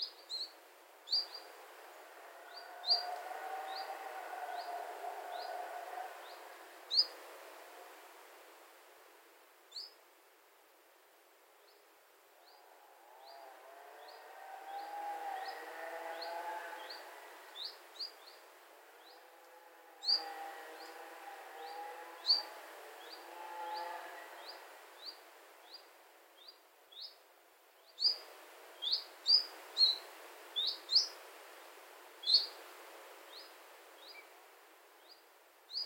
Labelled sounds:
Common Chiffchaff (Phylloscopus collybita)
- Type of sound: call